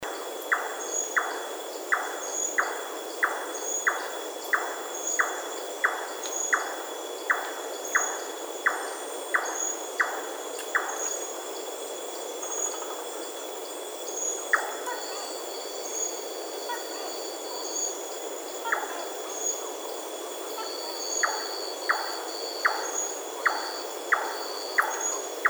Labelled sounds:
Large-tailed Nightjar (Caprimulgus macrurus)
- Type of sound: song
- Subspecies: bimaculatus
- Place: Cát Tiên National Park, Tân Phú, Dong Nai, Vietnam
- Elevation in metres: 140
- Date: 2014-03-13 18:27